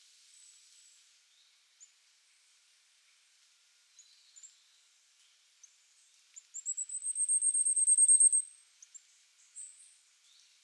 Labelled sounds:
Common Firecrest (Regulus ignicapilla)